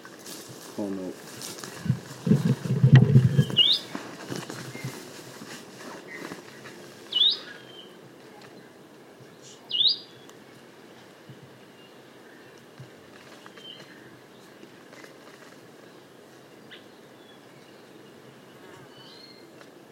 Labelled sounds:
Hawaii Amakihi (Chlorodrepanis virens)
- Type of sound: call